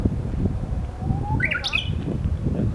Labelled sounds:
Manchurian Bush Warbler (Horornis canturians)
- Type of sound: song
- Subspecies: borealis
- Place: 如东小洋口防风林, China
- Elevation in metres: 0
- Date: 2017-05-01 10:00